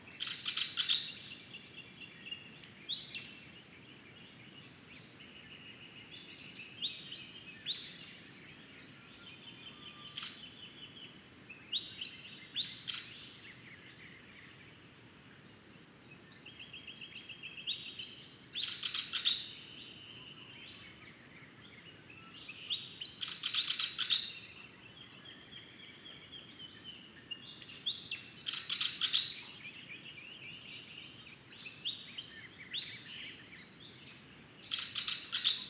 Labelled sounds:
Willie Wagtail (Rhipidura leucophrys)